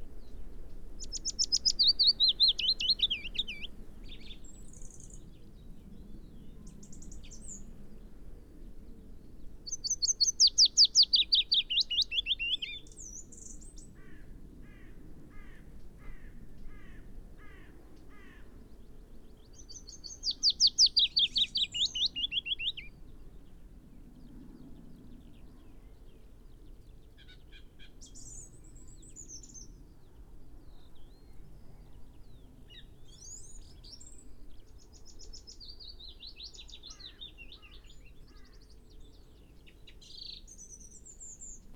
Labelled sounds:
Willow Warbler (Phylloscopus trochilus)
- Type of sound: song